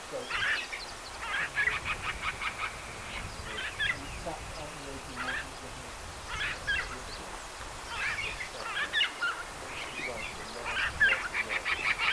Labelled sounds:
Szechenyi's Monal-Partridge (Tetraophasis szechenyii)
- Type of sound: call
- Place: Kanda Shan Pass, Qinghai, China
- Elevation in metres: 4300
- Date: 2014-07-07 07:00